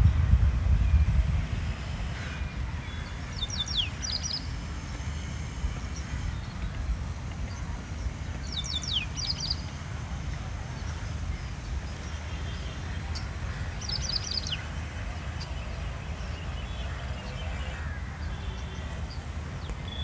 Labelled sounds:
White-browed Wagtail (Motacilla maderaspatensis)